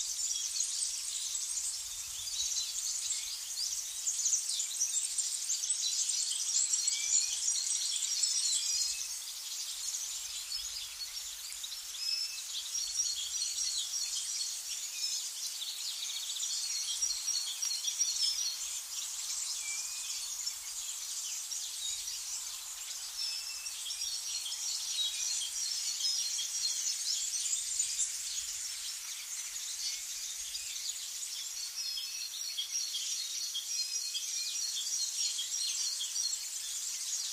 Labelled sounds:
European Serin (Serinus serinus)
- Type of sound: song